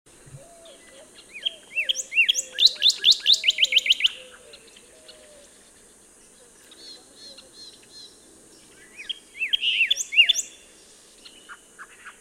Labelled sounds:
Northern Cardinal (Cardinalis cardinalis)
- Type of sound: song
- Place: Arivaca, Pima County, Arizona, United States
- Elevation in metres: 1100
- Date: 2019-07-27 16:30